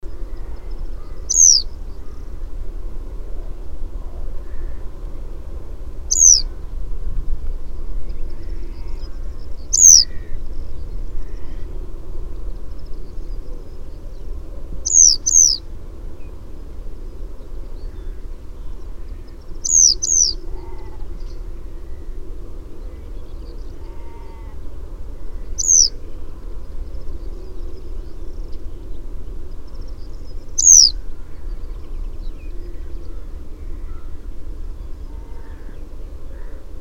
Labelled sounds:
Western Yellow Wagtail (Motacilla flava)
- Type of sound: call
- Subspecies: flavissima
- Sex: male
- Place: Ryedale District (near Helperthorpe), North Yorkshire, England, United Kingdom
- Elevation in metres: 80
- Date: 2008-07-22 06:10
- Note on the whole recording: Single bird calling ... parabolic ... bird scarers ... over modulated